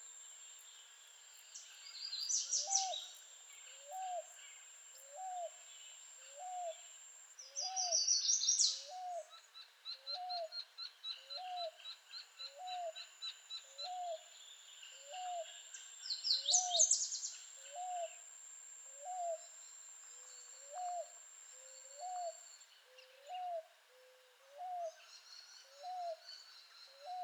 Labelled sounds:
Common Ground Dove (Columbina passerina)
- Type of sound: song